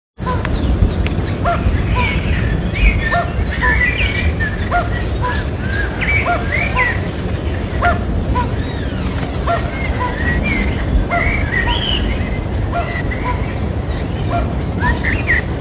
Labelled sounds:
Common Cuckoo (Cuculus canorus)
- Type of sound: song, subsong
- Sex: male
- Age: adult
- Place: Cornedo vicentino (near Montepulgo), Provincia di Vicenza, Veneto, Italy
- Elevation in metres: 420
- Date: 2023-05-07 18:00